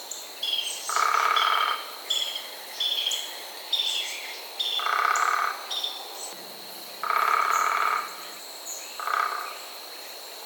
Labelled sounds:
Hairy Woodpecker (Leuconotopicus villosus)
- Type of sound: drumming
- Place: Hendrix Habitat - Fairview, Williamson County, Tennessee, United States
- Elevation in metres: 260
- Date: 2020-06-13 07:00
- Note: Hairy or Downy? I'm guessing Downy. Automatically recorded using AudioMoth